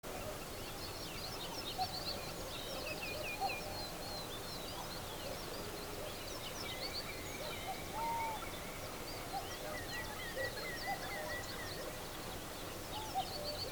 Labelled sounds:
Common Greenshank (Tringa nebularia)
- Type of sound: flight call, song
- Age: adult
- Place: Khonuu, Momskiy Natsional'nyy Ulus, Respublika Sakha (Yakutiya), Russian Federation
- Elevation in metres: 200
- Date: 2021-06-07 11:30